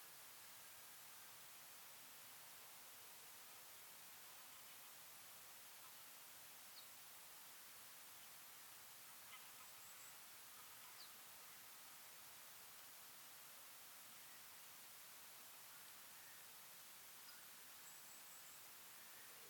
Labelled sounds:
Ortolan Bunting (Emberiza hortulana)
- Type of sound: flight call